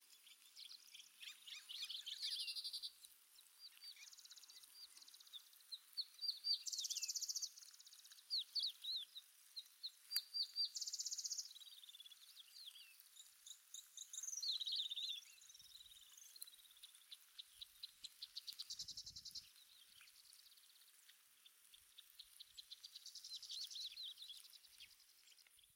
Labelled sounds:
Singing Bush Lark (Mirafra cantillans)
- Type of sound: song
- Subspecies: chadensis
- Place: Ndayane area, Thiès, Senegal
- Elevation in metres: 5
- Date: 2015-09-13 10:00
- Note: Song flight. Recorded under light rain